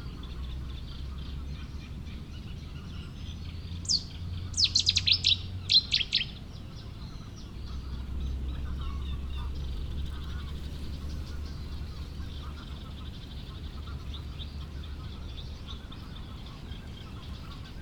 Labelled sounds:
Cetti's Warbler (Cettia cetti)
- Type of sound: song